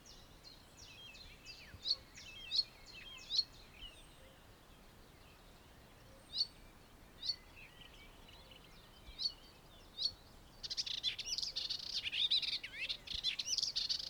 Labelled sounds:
Melodious Warbler (Hippolais polyglotta)
- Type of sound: song